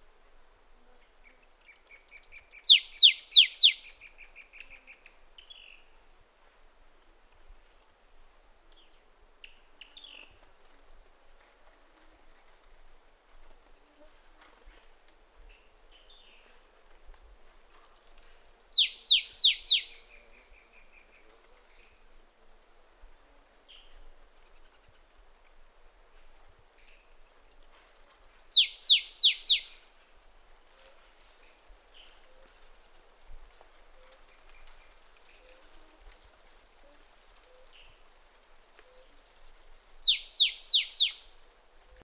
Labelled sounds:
Flavescent Warbler (Myiothlypis flaveola)
- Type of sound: canto